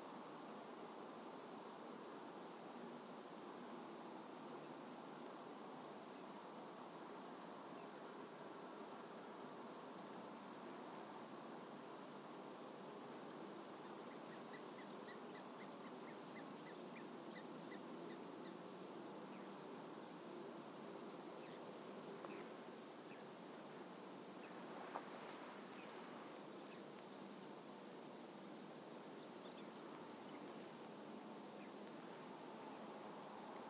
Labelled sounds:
Eurasian Dotterel (Charadrius morinellus)